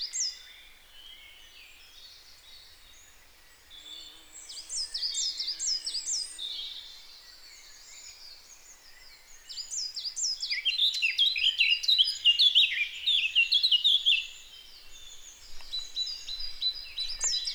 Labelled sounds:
Eurasian Blackcap (Sylvia atricapilla)
- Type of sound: song